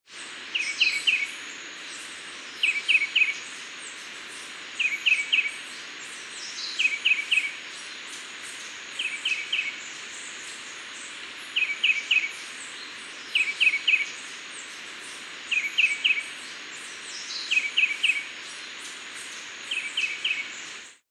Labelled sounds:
Green Shrike-Vireo (Vireolanius pulchellus)
- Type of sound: song
- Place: Braulio Carrillo NP, Quebrada Gonzalez HQ, Las Palmas trail, Heredia, Costa Rica
- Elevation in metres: 500
- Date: 2010-03-15 09:40